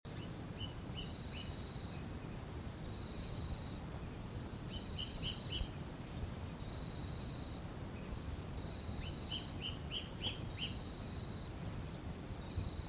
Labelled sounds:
Streak-capped Treehunter (Thripadectes virgaticeps)
- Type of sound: Raspy song
- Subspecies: klagesi
- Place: La Soledad Tunnel, 20 km NW Barinitas, Barinas, Venezuela
- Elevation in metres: 1630
- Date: 1986-01-07 06:00